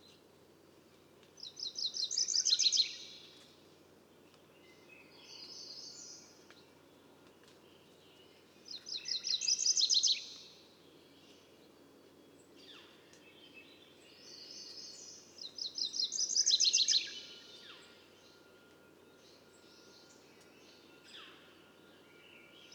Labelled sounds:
MacGillivray's Warbler (Geothlypis tolmiei)
- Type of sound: song